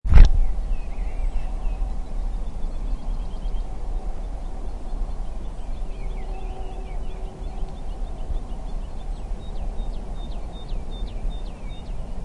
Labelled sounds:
Woodlark (Lullula arborea)
- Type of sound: song
- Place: Vrbová Lhota, Nymburk District, Central Bohemian Region, Czech Republic
- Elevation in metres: 190
- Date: 2015-03-19 17:45